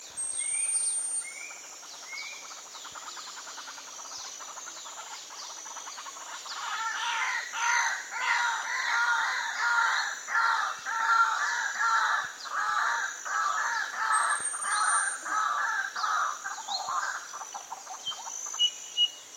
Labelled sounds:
White-breasted Waterhen (Amaurornis phoenicurus)
- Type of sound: song
- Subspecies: leucomelana
- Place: Subo, Apui, Alor, Indonesia
- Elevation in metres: 1000
- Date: 2009-12-04 08:00